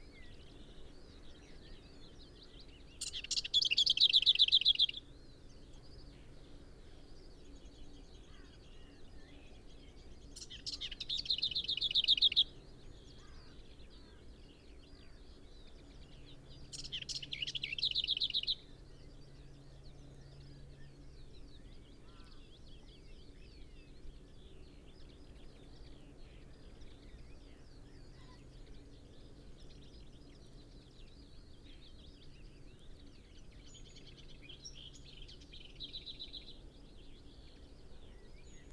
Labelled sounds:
Lesser Whitethroat (Curruca curruca)
- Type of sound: song